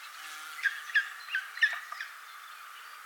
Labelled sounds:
Grey-headed Woodpecker (Picus canus)
- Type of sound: flight call
- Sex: male
- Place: Kudowa-Zdrój, kłodzki, Województwo dolnośląskie, Poland
- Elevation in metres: 360
- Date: 2023-03-30 12:00